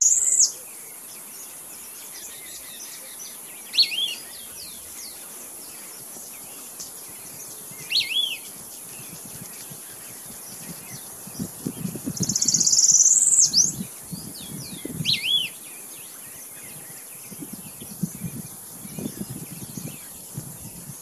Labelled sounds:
Small-billed Elaenia (Elaenia parvirostris)